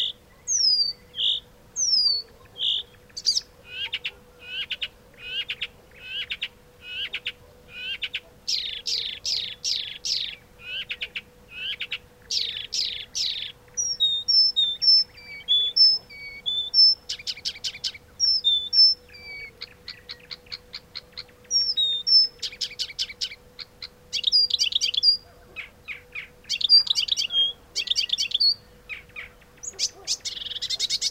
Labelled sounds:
Blyth's Reed Warbler (Acrocephalus dumetorum)
- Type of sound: song